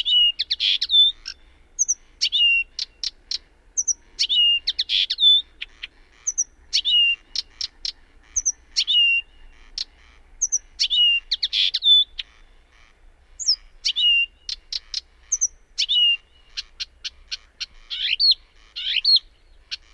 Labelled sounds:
Blyth's Reed Warbler (Acrocephalus dumetorum)
- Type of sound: song